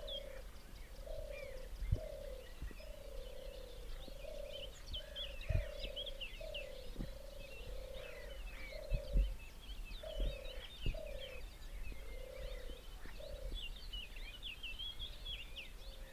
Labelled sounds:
European Turtle Dove (Streptopelia turtur)
- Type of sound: song